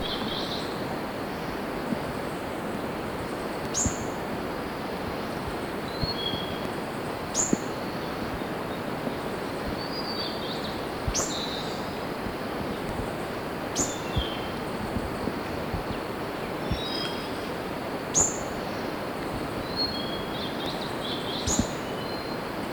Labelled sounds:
Sulawesi Bush Warbler (Locustella castanea)
- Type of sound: call
- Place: Lore Lindu National Park, Sulawesi, Indonesia
- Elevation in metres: 1900
- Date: 1997-08-09